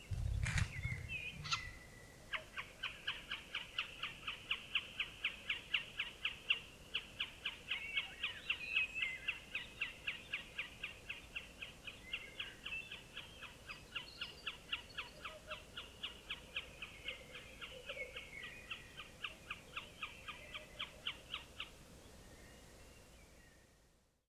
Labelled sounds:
Common Snipe (Gallinago gallinago)